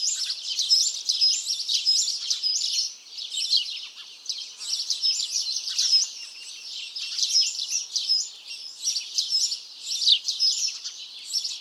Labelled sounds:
Spanish Sparrow (Passer hispaniolensis)